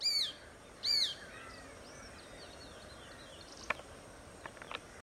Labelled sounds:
Shikra (Accipiter badius)
- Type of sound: call
- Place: Durgapur, Government College, Durgapur, Bardhaman, West Bengal, India
- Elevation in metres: 100
- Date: 2013-06-28 13:13